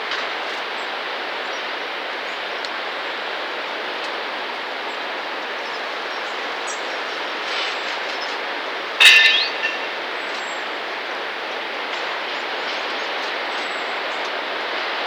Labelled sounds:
Common Rosefinch (Carpodacus erythrinus)
- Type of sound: call